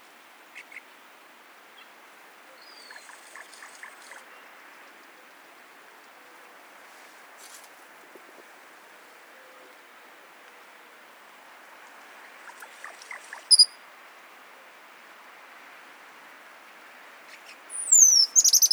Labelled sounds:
Shiny Cowbird (Molothrus bonariensis)